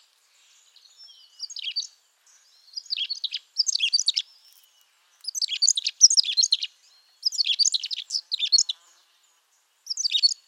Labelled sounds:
Mexican Chickadee (Poecile sclateri)